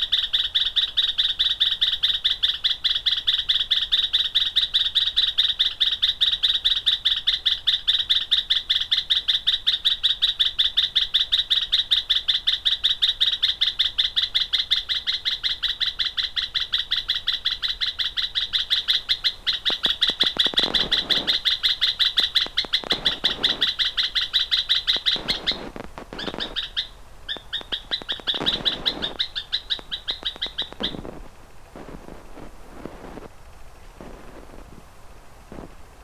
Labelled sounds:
Merida Tapaculo (Scytalopus meridanus)
- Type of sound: song